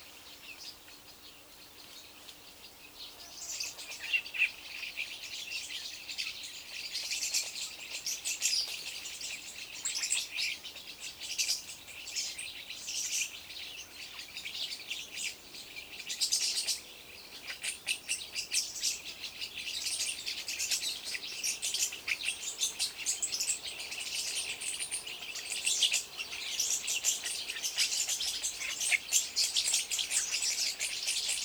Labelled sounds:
Rosy Starling (Pastor roseus)